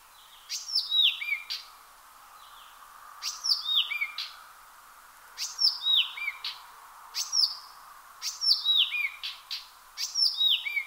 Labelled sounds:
Blyth's Reed Warbler (Acrocephalus dumetorum)